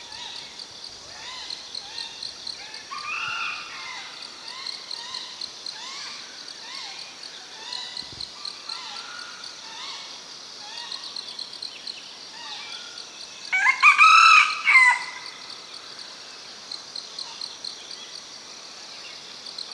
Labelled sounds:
Red Junglefowl (Gallus gallus)
- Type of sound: call